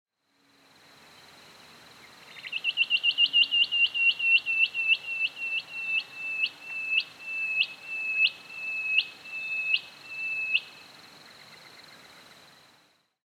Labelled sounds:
Rufous Whistler (Pachycephala rufiventris)
- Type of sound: song
- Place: Nombinnie Nature Reserve, New South Wales, Australia
- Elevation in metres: 160
- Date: 2021-10-07 18:30